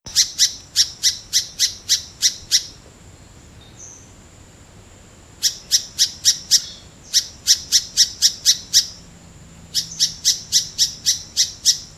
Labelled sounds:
White-eared Monarch (Carterornis leucotis)
- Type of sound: call
- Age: adult
- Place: Black Mountain Road, Australia
- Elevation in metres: 340
- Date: 2022-11-16 13:00
- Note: Repeated "zit" call without the whistle. Calling from the lower part of the rainforest. Hot, humid, and sunny